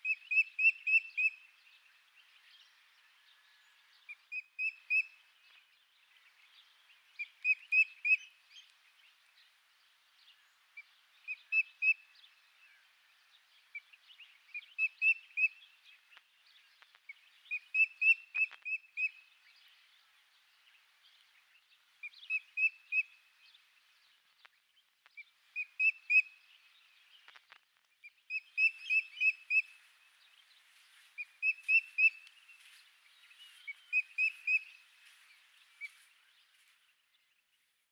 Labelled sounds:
Senegal Thick-knee (Burhinus senegalensis)
- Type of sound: alarm call